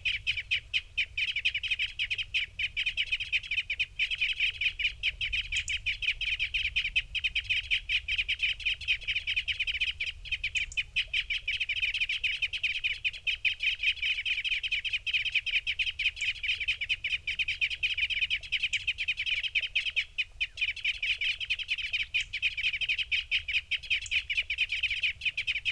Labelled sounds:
Red Crossbill (Loxia curvirostra)
- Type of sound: call